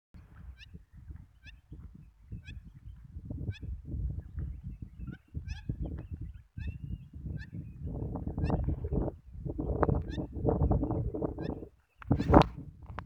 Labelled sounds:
Hamerkop (Scopus umbretta)
- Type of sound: call
- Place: kwakilusu, oloitoktok, Kenya
- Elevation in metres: 1400
- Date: 2018-09-22 09:50